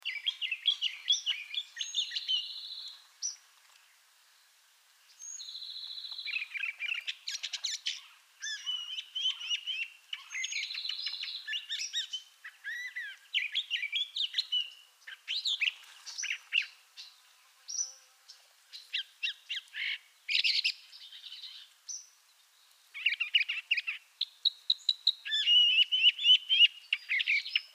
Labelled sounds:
Crissal Thrasher (Toxostoma crissale)
- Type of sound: imitation, song
- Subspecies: crissale
- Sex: male
- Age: adult
- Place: San Bernardino National Wildlife Refuge, Cochise County, Arizona, United States
- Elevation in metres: 1100
- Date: 2020-03-15 09:31
- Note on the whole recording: singing from a brushpile near a mesquite border to a wash; seems like some mimicry, not good enough to be obvious or easily figured out; individual no 2 recorded today, the other XC612101